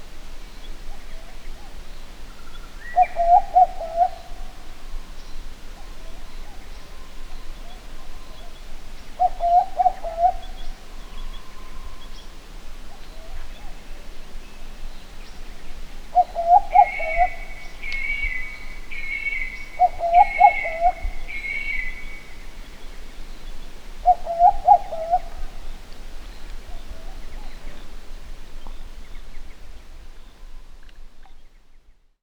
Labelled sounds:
Bar-shouldered Dove (Geopelia humeralis)
- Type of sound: song